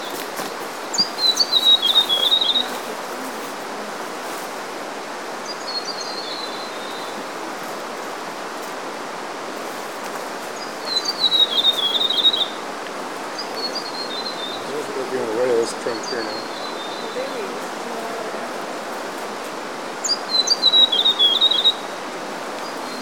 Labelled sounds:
Tomtit (Petroica macrocephala)
- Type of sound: song
- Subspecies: macrocephala
- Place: Fiordland National Park, Southland District, Southland, New Zealand
- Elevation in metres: 180
- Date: 2018-11-15 11:00